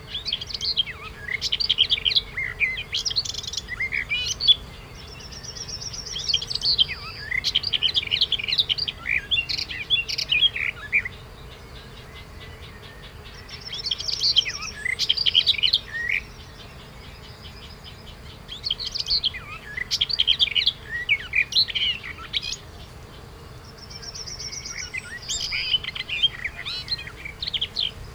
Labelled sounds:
Garden Warbler (Sylvia borin)